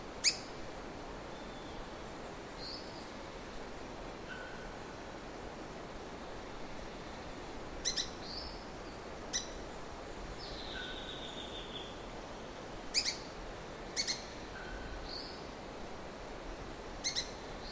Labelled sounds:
White-throated Spadebill (Platyrinchus mystaceus)
- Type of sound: call
- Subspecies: cancromus
- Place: Rio Bonito de Baixo - Nova Friburgo - RJ, Brazil
- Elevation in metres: 850
- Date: 2017-02-06 07:30
- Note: Bird perched on a bamboo stem close to the road